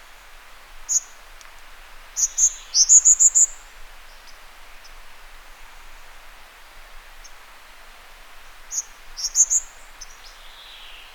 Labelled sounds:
Atherton Scrubwren (Sericornis keri)
- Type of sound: call